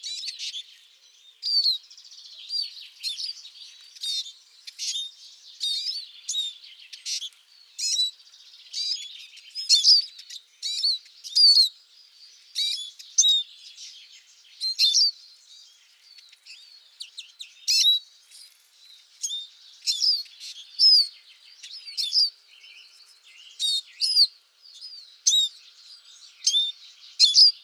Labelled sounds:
Eurasian Siskin (Spinus spinus)